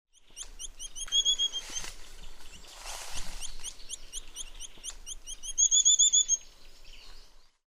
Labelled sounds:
Schlegel's Asity (Philepitta schlegeli)
- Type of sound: call
- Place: Ankarafantsika NP, Mahajanga, Madagascar
- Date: 2012-10-11 07:00